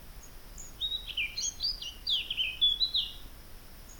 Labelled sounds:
Eurasian Blackcap (Sylvia atricapilla)
- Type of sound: song
- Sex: male
- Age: adult
- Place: Atessa, Province of Chieti, Abruzzo, Italy
- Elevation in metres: 140
- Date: 2023-08-10 19:00
- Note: Noise reduction applied